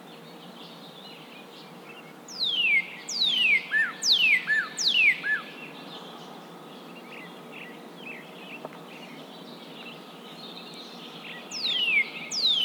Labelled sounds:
Northern Cardinal (Cardinalis cardinalis)
- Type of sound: song